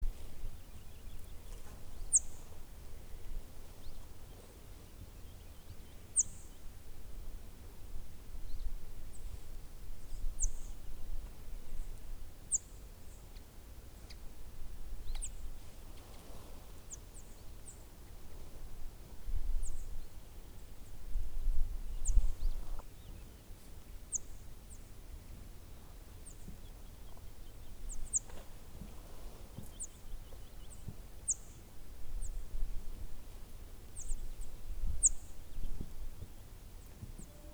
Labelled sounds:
Rock Bunting (Emberiza cia)
- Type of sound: call
- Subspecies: prageri
- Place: Lerik, Ardabil Province, Azerbaijan
- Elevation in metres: 2200
- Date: 2019-04-09 07:30